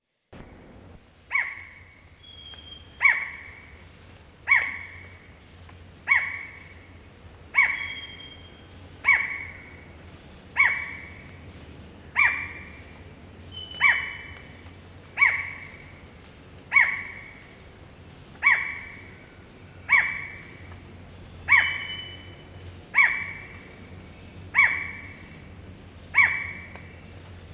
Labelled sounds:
Barred Forest Falcon (Micrastur ruficollis)
- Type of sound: song
- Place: Reserva privada Yotoco, Yotoco, Valle del Cauca, Colombia
- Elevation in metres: 1400
- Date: 2003-02-17